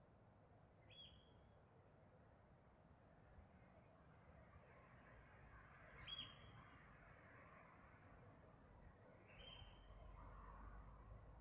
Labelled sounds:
Eurasian Oystercatcher (Haematopus ostralegus)
- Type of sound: call, flight call, nocturnal flight call
- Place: Great Britain (near Banbury), Oxfordshire, England, United Kingdom
- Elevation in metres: 100
- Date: 2019-04-10 22:30